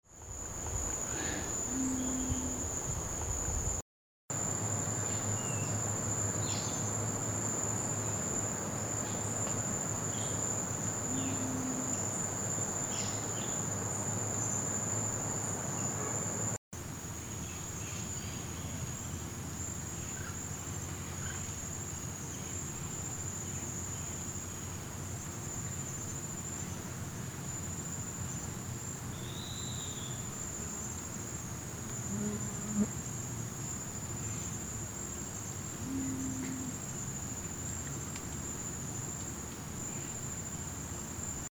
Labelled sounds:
Long-wattled Umbrellabird (Cephalopterus penduliger)
- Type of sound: song
- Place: El Oro: Reserva Buenaventura 9 km WNW Piñas, Ecuador
- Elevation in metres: 650
- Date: 2010-08-04 17:00